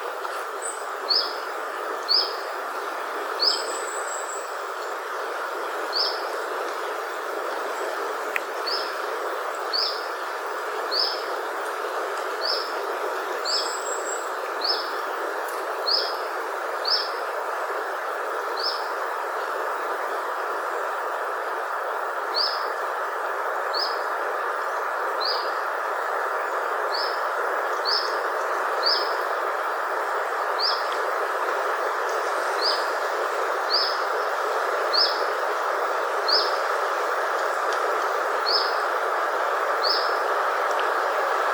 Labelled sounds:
Common Chiffchaff (Phylloscopus collybita)
- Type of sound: call